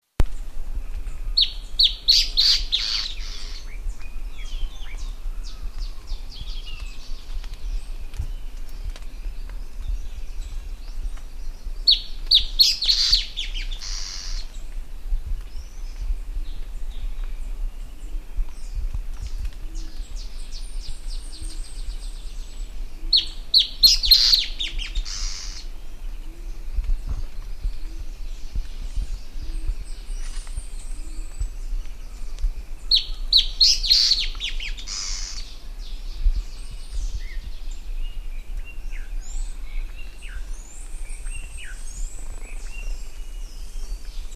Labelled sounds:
Streak-headed Antbird (Drymophila striaticeps)
- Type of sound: duet, song
- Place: above Beirut, Corosha, Bongara district, Amazonas, Peru
- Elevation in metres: 2600
- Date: 2008-08-30